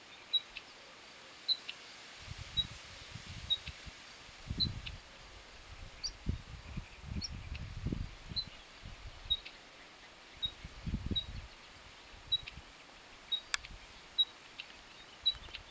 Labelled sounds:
Bluethroat (Luscinia svecica)